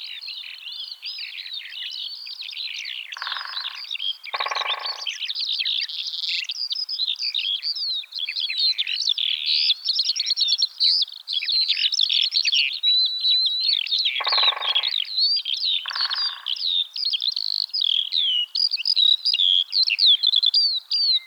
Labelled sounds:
Eurasian Skylark (Alauda arvensis)